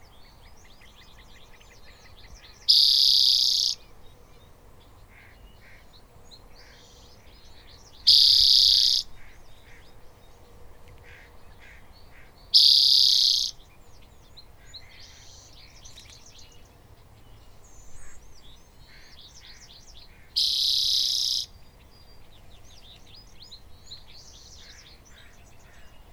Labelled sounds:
Spotted Towhee (Pipilo maculatus)
- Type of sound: song